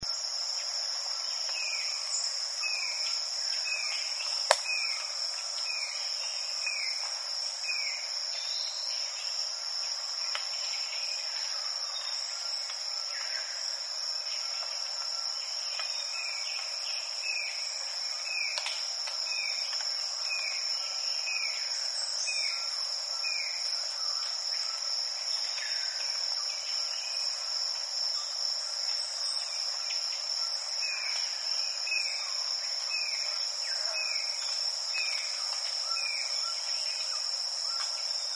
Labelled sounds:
Sclater's Antwren (Myrmotherula sclateri)
- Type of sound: song
- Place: Itaituba, Para, Brazil
- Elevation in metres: 150
- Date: 2012-07-28 16:00